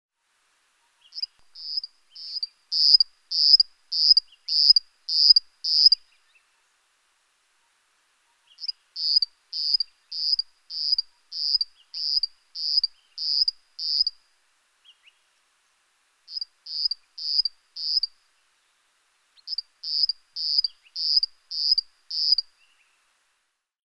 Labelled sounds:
Russet Bush Warbler (Locustella mandelli)
- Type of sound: song
- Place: Eagle Nest, Lama camp area, Arrunachal Pradesh, India
- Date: 2018-03-30 09:30